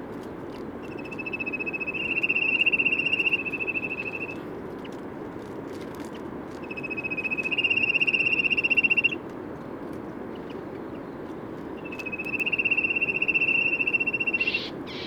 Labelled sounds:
Corsican Nuthatch (Sitta whiteheadi)